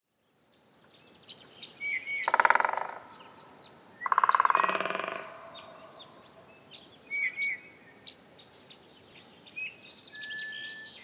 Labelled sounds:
Great Spotted Woodpecker (Dendrocopos major)
- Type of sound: drumming
- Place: Degersjön, Umeå Municipality, Västerbottens län, Sweden
- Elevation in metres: 50
- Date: 2022-04-02 05:00
- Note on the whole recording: Woodpecker concerto